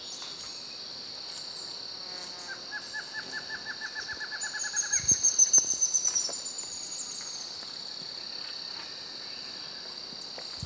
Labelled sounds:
Ash-browed Spinetail (Cranioleuca curtata)
- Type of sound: song
- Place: Plataforma, San Martin, Peru
- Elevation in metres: 1600
- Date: 2013-06-26 09:00
- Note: ID not 100%. Song not identified in the field